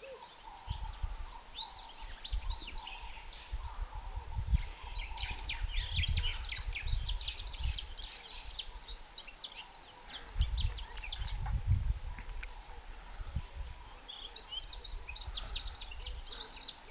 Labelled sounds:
Cape Canary (Serinus canicollis)
- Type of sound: song